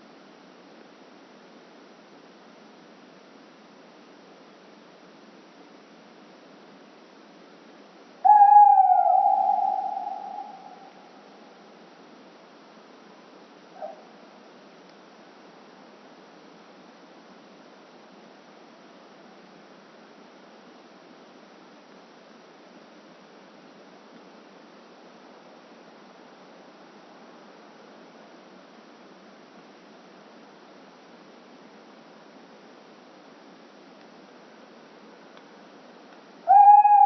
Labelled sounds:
Tawny Owl (Strix aluco)
- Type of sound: song